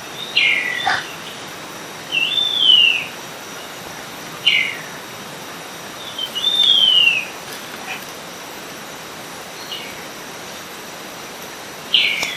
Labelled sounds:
Spot-backed Antshrike (Hypoedaleus guttatus)
- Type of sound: call, song
- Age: adult
- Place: Itapoá, Santa Catarina, Brazil
- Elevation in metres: 20
- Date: 2020-02-14 8:45